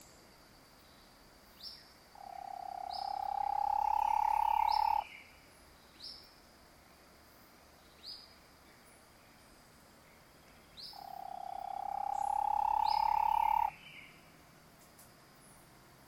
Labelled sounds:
White-breasted Tapaculo (Eleoscytalopus indigoticus)
- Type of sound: song
- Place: Above Blumenau, Santa Catarina, Brazil
- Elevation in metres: 420
- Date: 2012-01-29 7:41
- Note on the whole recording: After playback. Distance to mic. 2m. Watched singing 0.9m off ground facing out of small knot in live tree trunk